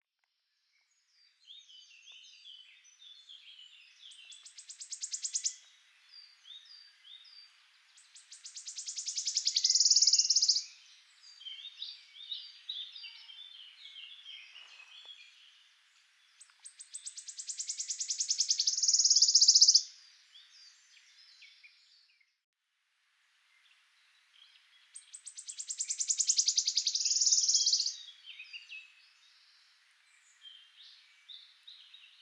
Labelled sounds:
Wood Warbler (Phylloscopus sibilatrix)
- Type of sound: song
- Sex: male
- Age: adult
- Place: Burgh-Haamstede, Schouwen-Duiveland, Zeeland, Netherlands
- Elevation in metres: 10
- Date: 2021-05-30 10:23